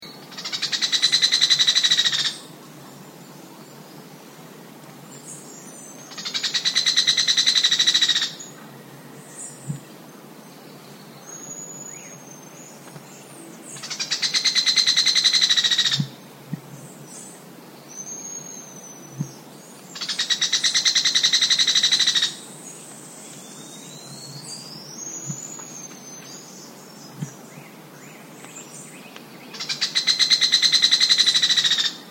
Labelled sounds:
Buff-browed Foliage-gleaner (Syndactyla rufosuperciliata)
- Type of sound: song
- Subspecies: cabanisi
- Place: Old rd Cochabamba - V. Tunari, Camp 3; Carrasco NP, Cochabamba, Bolivia
- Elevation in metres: 1500
- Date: 1996-08-22 7:34
- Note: At 1600 m